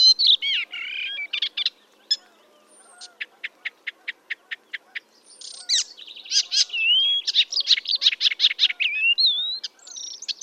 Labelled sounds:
Icterine Warbler (Hippolais icterina)
- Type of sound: song